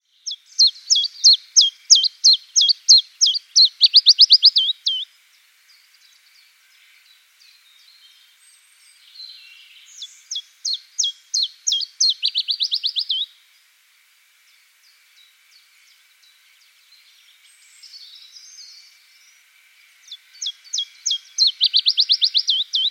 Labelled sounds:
Common Chiffchaff (Phylloscopus collybita)
- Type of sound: song
- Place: Verdal Municipality, Verdal, Nord-Trøndelag, Norway
- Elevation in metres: 0
- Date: 2019-04-25 08:30
- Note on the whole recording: Mixed singer, including traces of Willow Warbler and Iberian Chifchaf